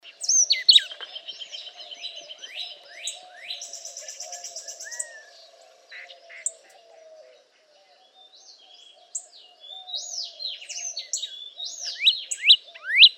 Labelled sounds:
Happy Wren (Pheugopedius felix)
- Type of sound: song
- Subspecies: sonorae
- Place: Presa Chiculi, Rio Yaqui, Sonora, Mexico
- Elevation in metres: 40
- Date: 2018-05-09 08:36